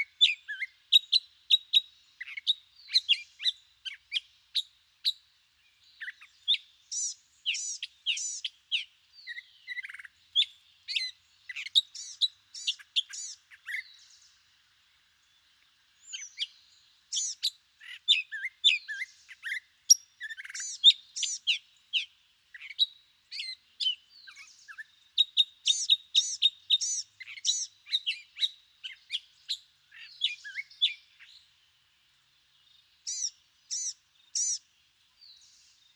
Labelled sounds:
Ocellated Thrasher (Toxostoma ocellatum)